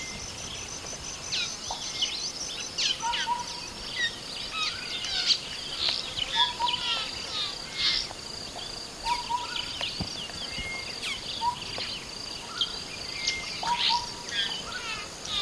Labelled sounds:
Lesser Striped Swallow (Cecropis abyssinica)
- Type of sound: song
- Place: Grahamstown, Western District, Eastern Cape, South Africa
- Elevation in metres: 100
- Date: 2016-02-21 08:30
- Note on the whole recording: Bird seen sitting on a phone line over a bed of reeds early in the morning in summer